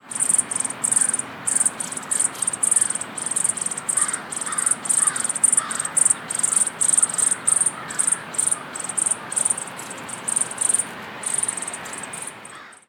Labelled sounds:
Chipping Sparrow (Spizella passerina)
- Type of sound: begging
- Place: Powderhorn Park, Minneapolis, Hennepin, Minnesota, United States
- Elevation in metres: 250
- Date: 2011-06-17 09:00
- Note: begging calls from 2 juvenile birds on the ground with a parent